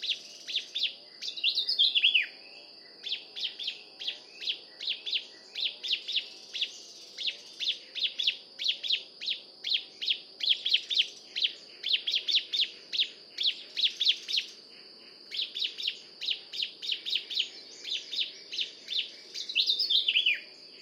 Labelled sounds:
Russet-capped Tesia (Tesia everetti)
- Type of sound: song